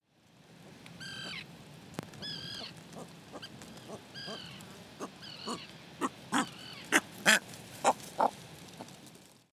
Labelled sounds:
Western Cattle Egret (Bubulcus ibis)
- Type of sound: flight call
- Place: Lisle-sur-Tarn, Tarn, Occitanie, France
- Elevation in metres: 130
- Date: 2020-07-02 12:20